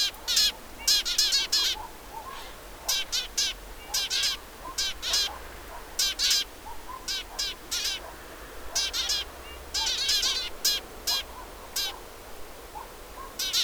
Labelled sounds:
Eurasian Tree Sparrow (Passer montanus)
- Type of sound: call